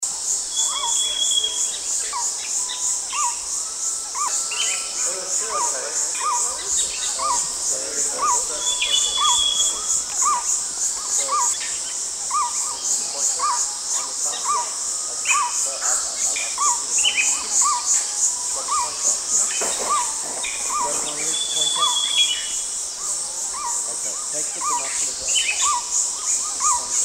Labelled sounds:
Golden-throated Barbet (Psilopogon franklinii)
- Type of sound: song
- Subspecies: franklinii
- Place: Tingtibi, Zhemgang, Bhutan
- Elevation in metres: 550
- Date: 2012-11-13 13:30
- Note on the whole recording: Tried to cut out some of the Sibias and Bulbuls as they were dominating the track